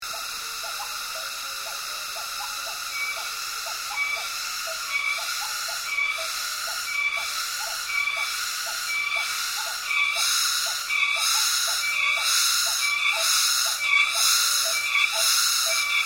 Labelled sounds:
Coppersmith Barbet (Psilopogon haemacephalus)
- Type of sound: song
- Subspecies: mindanensis
- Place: Mindanao; Zamboanga, Pasonanca Watershed Reserve, Cabonegro, Philippines
- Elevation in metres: 660
- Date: 2009-12-09